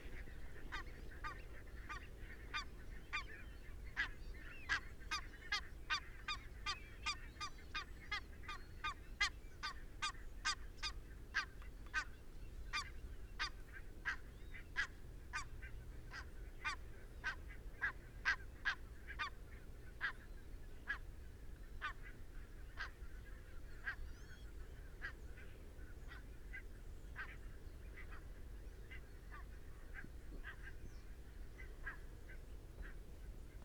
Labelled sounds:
Barnacle Goose (Branta leucopsis)
- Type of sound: call, flight call
- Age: adult
- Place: Ruthwell, Dumfries and Galloway, Scotland, United Kingdom
- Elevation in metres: 10
- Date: 2022-02-02 09:20